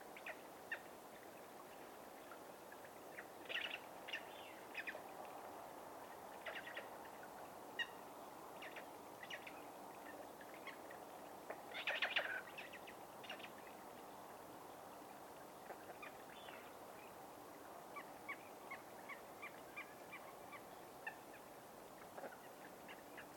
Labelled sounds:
Black-tailed Godwit (Limosa limosa)
- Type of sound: call